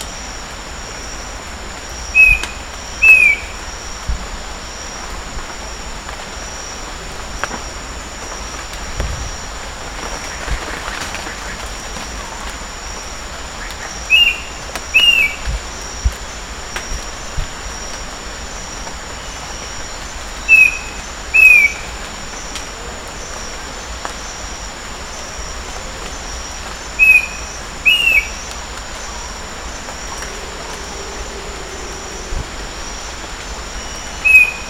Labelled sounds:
Chestnut-backed Antbird (Poliocrania exsul)
- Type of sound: song